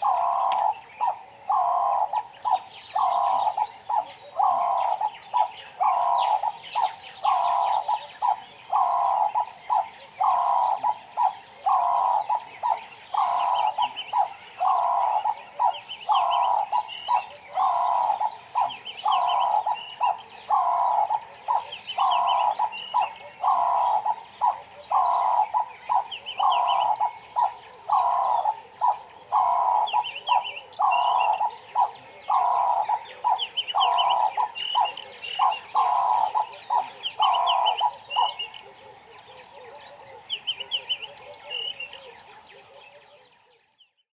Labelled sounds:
Ring-necked Dove (Streptopelia capicola)